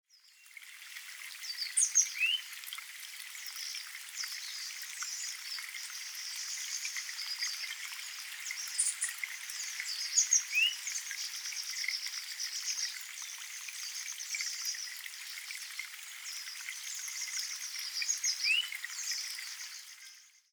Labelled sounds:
Green-backed Tit (Parus monticolus)
- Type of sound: call
- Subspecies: yunnanensis
- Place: Lugu Lake, Ninglang, Yunnan, China
- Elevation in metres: 2900
- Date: 2021-07-15 12:00